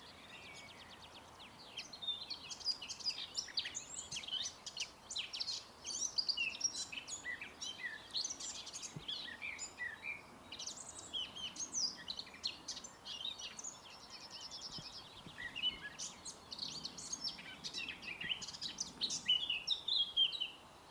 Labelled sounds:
Eurasian Blackcap (Sylvia atricapilla)
- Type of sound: song